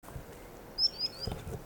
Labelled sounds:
Common Sandpiper (Actitis hypoleucos)
- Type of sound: flight call
- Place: 大宁水库及其东部永定河废弃河道, Beijing, China
- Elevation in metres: 45
- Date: 2022-05-14 10:22